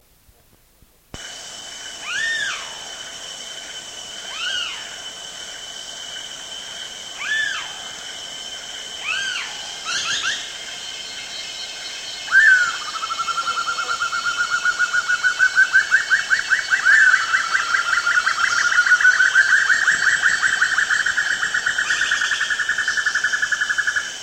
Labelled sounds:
Banded Broadbill (Eurylaimus javanicus)
- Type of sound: song
- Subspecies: brookei
- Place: Sabah; Danum Valley, Malaysia
- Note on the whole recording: Previously published on AVoCet as AV5114. Certainty: 100%. ID determined by: not specifically indicated; recordist normally sees birds recorded and indicates if any question; matches AV cuts. GPS: rough estimate from Google Earth. Recorded September 1990